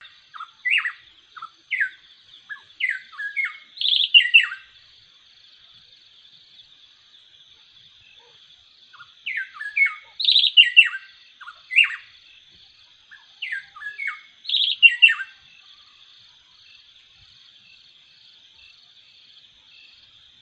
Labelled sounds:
Rüppell's Robin-Chat (Cossypha semirufa)
- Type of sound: imitation, song
- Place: Mandegee farm, oloitoktok, Kenya
- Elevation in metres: 1500
- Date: 2020-10-08 18:36